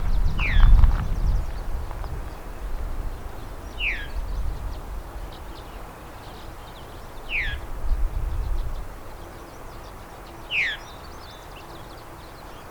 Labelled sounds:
Veery (Catharus fuscescens)
- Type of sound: call
- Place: Meadow Creek Reservoir, Jackson Co., Colorado, United States
- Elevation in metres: 2600
- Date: 2017-06-01 12:52
- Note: Natural vocalization of a Veery in willows near the ground with water running through. I saw the Veery several minutes later when it flew across the road